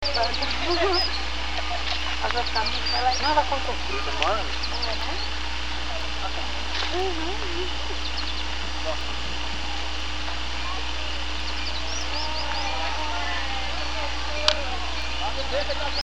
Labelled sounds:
Tropical Gnatcatcher (Polioptila plumbea)
- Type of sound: song
- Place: Parque Nacional do Catimbau, Buíque, state of Pernambuco, Brazil
- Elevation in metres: 800
- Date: 2006-08-27 8:38